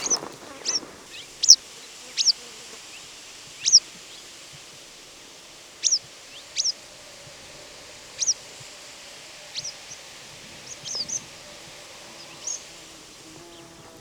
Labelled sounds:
Western Yellow Wagtail (Motacilla flava)
- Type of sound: flight call
- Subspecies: leucocephala
- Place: Zereg, Khovd, Mongolia
- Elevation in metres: 1100
- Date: 2022-09-04 08:30